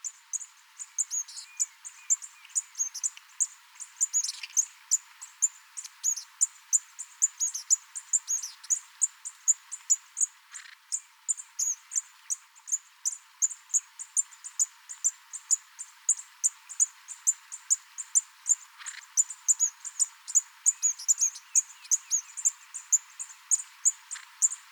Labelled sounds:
Green-crowned Plovercrest (Stephanoxis lalandi)
- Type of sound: lekking
- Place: Parna Caparaó, Alto Caparaó, Minas Gerais, Brazil
- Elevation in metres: 2160
- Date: 2012-10-04 12:30
- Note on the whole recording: Some individuals were singing in the shrub in streamlet next to Casa Queimada